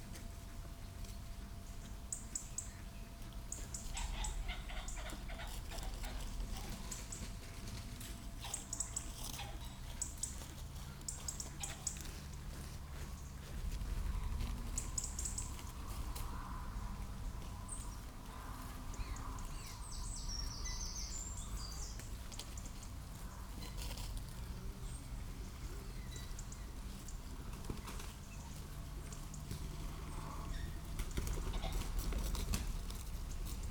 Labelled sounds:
Common Pheasant (Phasianus colchicus)